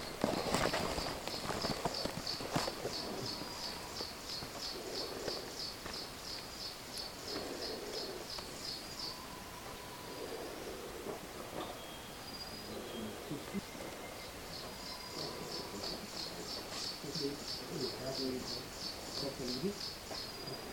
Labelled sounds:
Striped Prinia (Prinia striata)
- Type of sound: call
- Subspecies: striata
- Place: Firefly Lodge at Gonghua Kwantein Reserve, Taiwan
- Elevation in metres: 1600
- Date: 2020-02-09 08:00
- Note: Now split as a new endemic, Swinhoe's Prinia by IOC and BirdLife. it was elusive and these were the only ones we saw. Locality is actually Firefly Lodge at Gonghua Kwantein Reserve but I can't find it on Google despite multiple variations of the name